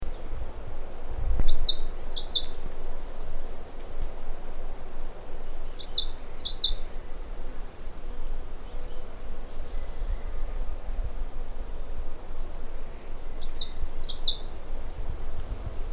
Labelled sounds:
Davison's Leaf Warbler (Phylloscopus intensior)
- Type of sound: song
- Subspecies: muleyitensis
- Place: Hills west of Shuhe, near Lijiang, Yunnan, China
- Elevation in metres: 2700
- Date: 2012-06-09 09:00